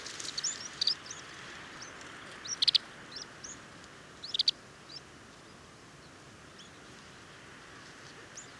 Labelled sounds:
Lapland Longspur (Calcarius lapponicus)
- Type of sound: flight call
- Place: Arrondissement d'Abbeville (near Fort-Mahon-Plage), Somme, Hauts-de-France, France
- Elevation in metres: 10
- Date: 2023-02-04 14:00